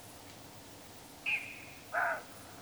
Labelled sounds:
Little Bittern (Ixobrychus minutus)
- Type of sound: nocturnal flight call
- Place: Arrondissement de Commercy (near Champougny), Meuse, Grand Est, France
- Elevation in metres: 380
- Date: 2023-07-13 03:52